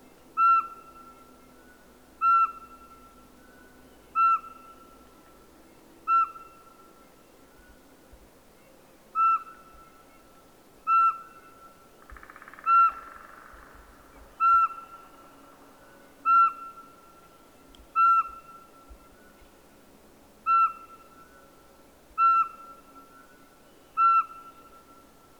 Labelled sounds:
Eurasian Pygmy Owl (Glaucidium passerinum)
- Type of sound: song